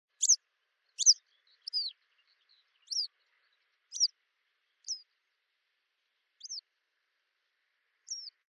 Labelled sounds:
Western Yellow Wagtail (Motacilla flava)
- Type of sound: alarm call, call, flight call
- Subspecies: flava
- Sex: male
- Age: adult
- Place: Gmina Łęczyca (near Łęczyca), łęczycki, województwo łódzkie, Poland
- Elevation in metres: 100
- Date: 2018-07-12 11:00